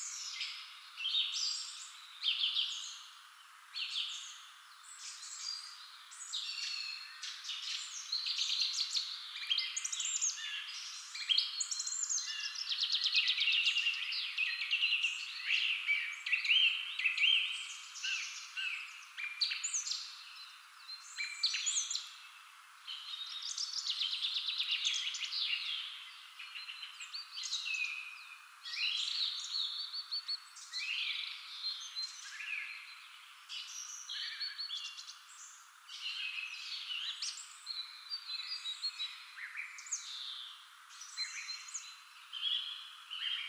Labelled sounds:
Song Thrush (Turdus philomelos)
- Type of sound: song